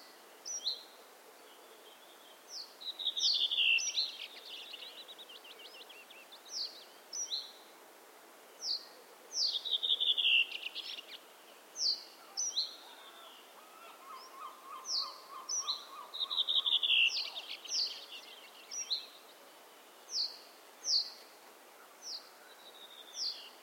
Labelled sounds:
Redwing (Turdus iliacus)
- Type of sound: song